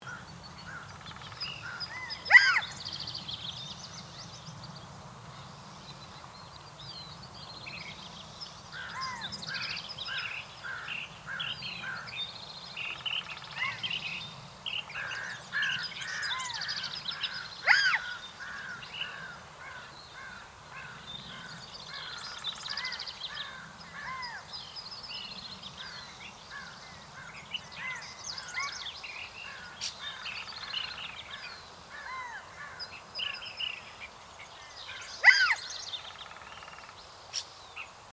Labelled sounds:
California Quail (Callipepla californica)
- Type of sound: call
- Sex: male
- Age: adult
- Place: Ronald W. Casper Regional Park, Orange County, California, United States
- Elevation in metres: 140
- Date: 2023-05-19 06:00
- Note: About 10m away in riparian area with large live oaks